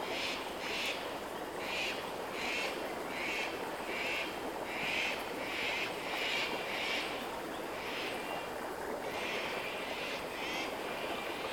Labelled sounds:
Sulphur-crested Cockatoo (Cacatua galerita)
- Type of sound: call